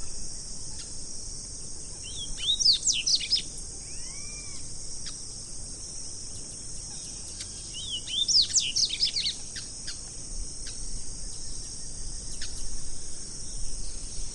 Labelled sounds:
Double-collared Seedeater (Sporophila caerulescens)
- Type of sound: song